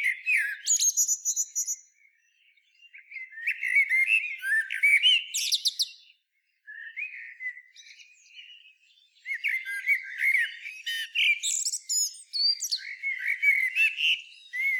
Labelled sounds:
Common Blackbird (Turdus merula)
- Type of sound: song